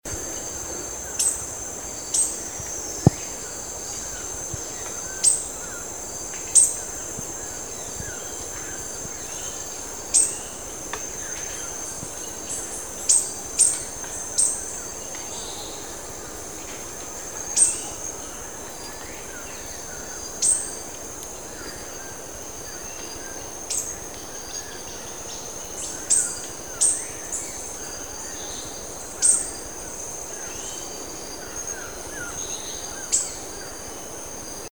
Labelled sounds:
Checker-throated Stipplethroat (Epinecrophylla fulviventris)
- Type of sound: alarm call
- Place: Esmeraldas: Tesoro Escondido, Ecuador
- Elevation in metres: 240
- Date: 2021-02-17 09:07